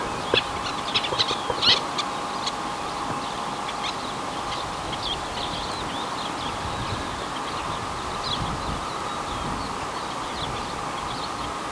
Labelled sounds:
Little Tern (Sternula albifrons)
- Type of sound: flight call
- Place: Cabanas de Tavira (near Cabanas), Tavira, Faro, Portugal
- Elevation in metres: 0
- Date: 2019-05-04 11:24